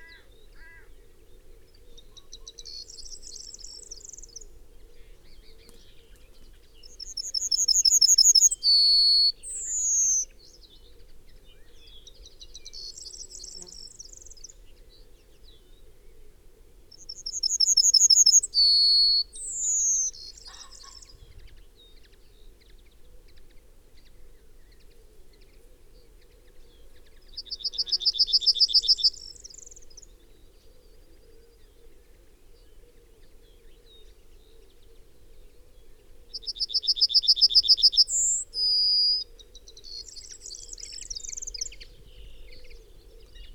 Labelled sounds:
Yellowhammer (Emberiza citrinella)
- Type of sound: song